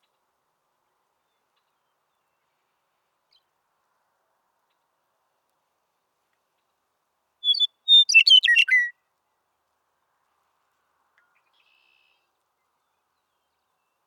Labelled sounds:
Western Meadowlark (Sturnella neglecta)
- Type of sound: song